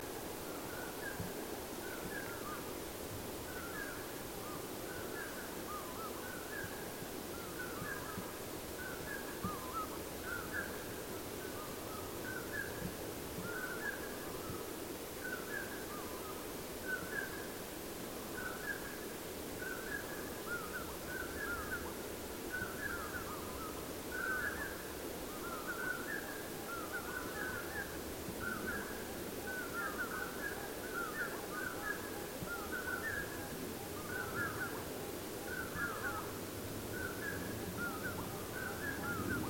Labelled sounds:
Common Poorwill (Phalaenoptilus nuttallii)
- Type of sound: call
- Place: Angeles Crest Highway mile 59.8, Los Angeles County, California, United States
- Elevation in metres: 2000
- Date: 2015-03-27 19:52
- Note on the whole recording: Calls by at least three common poorwiills. 26 seconds into the recording, another, more rapid and lower-pitched call is audible and appears to be the same species. The latter sound ends about 50 seconds into the recording and is more difficult to hear than the regular "poor-will" calls. This sound occurs again for about three seconds 70 and 90 seconds into the recording. Habitat: north-facing slope with mixed forest of Jeffrey pine, white fir, sugar pine and incense cedar. Equipment: Olympus LS-10, Telinga 22 inch dish, and a Sennheiser ME62 microphone Modifications to the file: cropped at the end